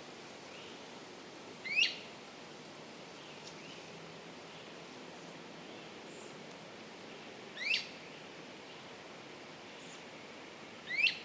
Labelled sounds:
Great Crested Flycatcher (Myiarchus crinitus)
- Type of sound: call